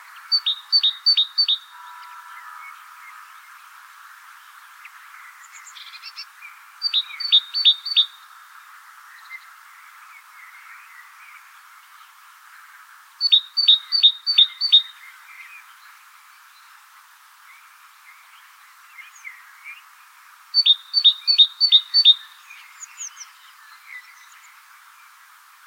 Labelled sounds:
Great Tit (Parus major)
- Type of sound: song